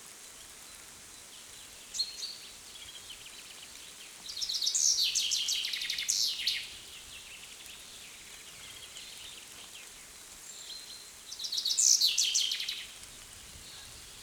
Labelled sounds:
Common Chaffinch (Fringilla coelebs)
- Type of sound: song